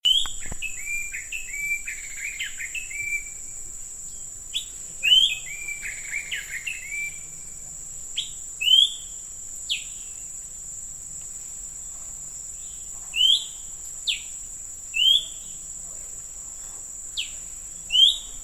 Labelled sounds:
Horsfield's Babbler (Malacocincla sepiaria)
- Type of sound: call
- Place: Gomantong Caves Sabah, Malaysia
- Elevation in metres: 50
- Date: 2015-10-13 15:00